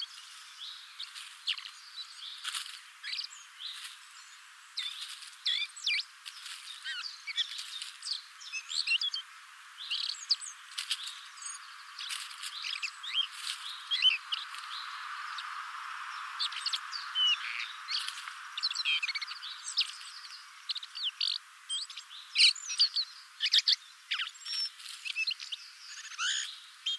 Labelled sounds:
Common Blackbird (Turdus merula)